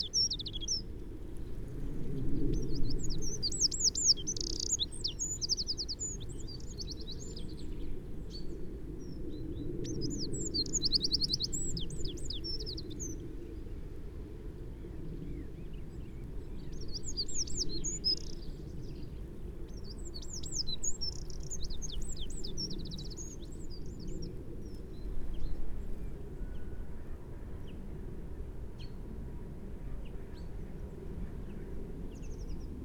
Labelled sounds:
Eurasian Wren (Troglodytes troglodytes)
- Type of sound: song
- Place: Ryedale District (near West Lutton), North Yorkshire, England, United Kingdom
- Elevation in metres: 100
- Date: 2016-02-09 08:54